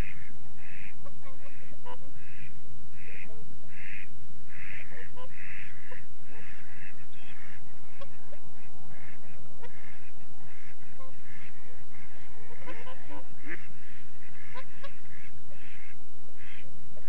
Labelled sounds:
Whooper Swan (Cygnus cygnus)
- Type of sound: nocturnal flight call